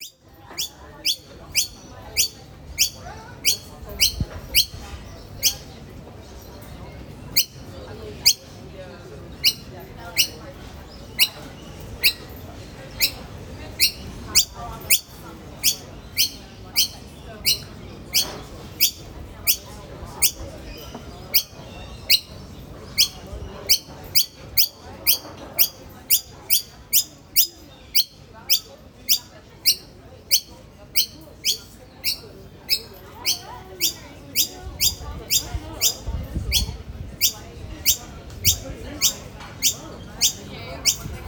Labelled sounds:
Noisy Miner (Manorina melanocephala)
- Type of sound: call
- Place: Carindale, Brisbane City, Queensland, Australia
- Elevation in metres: 30
- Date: 2023-10-24 13:30